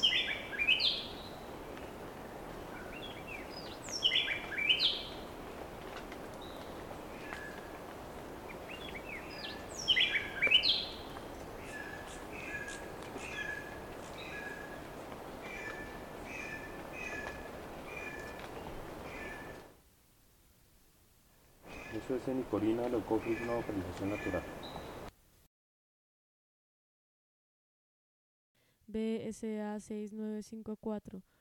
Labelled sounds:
Grey-breasted Wood Wren (Henicorhina leucophrys)